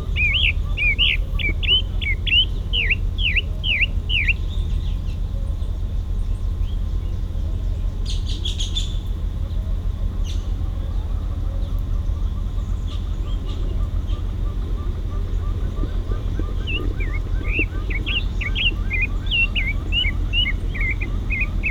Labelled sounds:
African Thrush (Turdus pelios)
- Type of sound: song